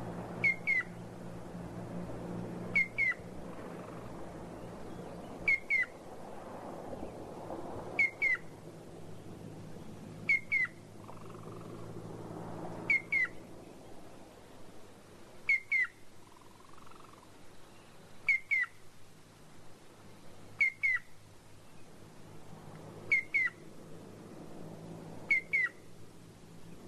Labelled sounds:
Bolivian Antpitta (Grallaria cochabambae)